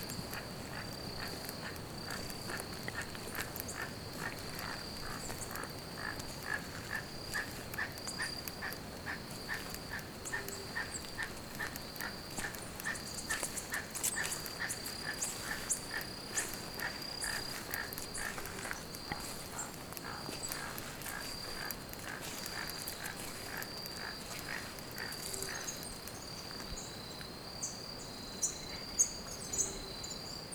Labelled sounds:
Crimson-rumped Toucanet (Aulacorhynchus haematopygus)
- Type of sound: call